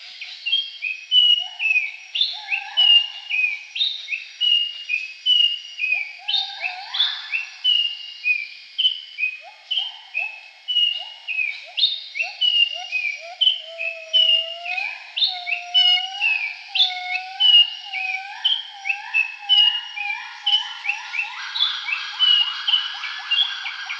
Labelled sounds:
Grey-breasted Babbler (Malacopteron albogulare)
- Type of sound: song